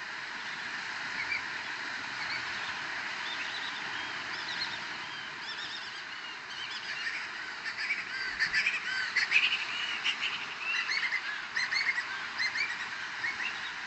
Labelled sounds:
Barolo Shearwater (Puffinus baroli)